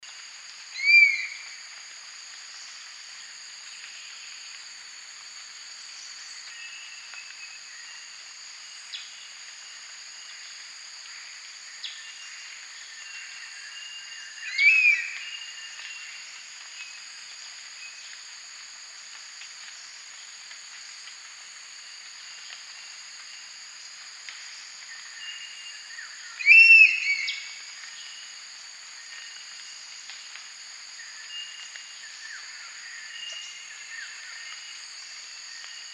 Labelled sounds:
Crested Serpent Eagle (Spilornis cheela)
- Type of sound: call, perched
- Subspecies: abbotti
- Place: Teupah Selatan, Kabupaten Simeulue, Aceh, Indonesia
- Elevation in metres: 60
- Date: 2019-09-01 07:03